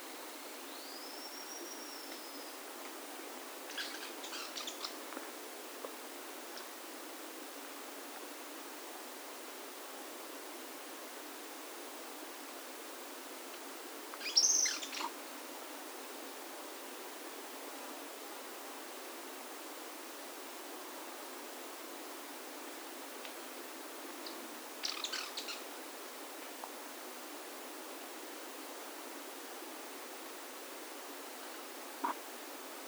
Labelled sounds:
Yellow-bellied Chat-Tyrant (Silvicultrix diadema)
- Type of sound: call